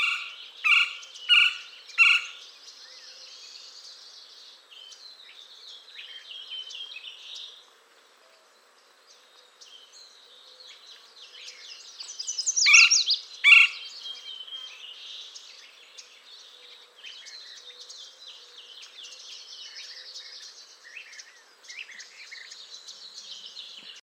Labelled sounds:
Gila Woodpecker (Melanerpes uropygialis)
- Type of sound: call